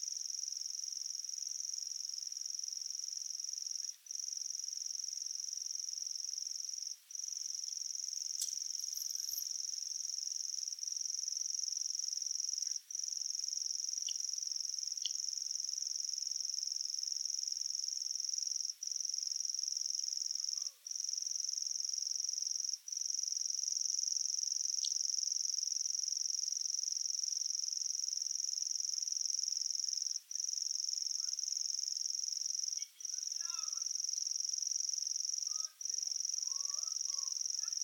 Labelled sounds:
Common Grasshopper Warbler (Locustella naevia)
- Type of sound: song